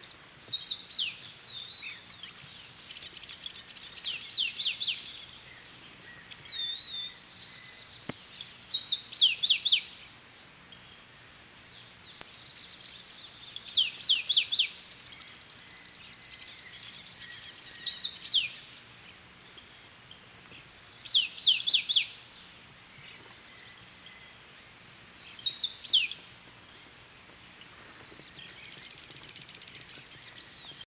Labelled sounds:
Yellow-breasted Brushfinch (Atlapetes latinuchus)
- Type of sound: song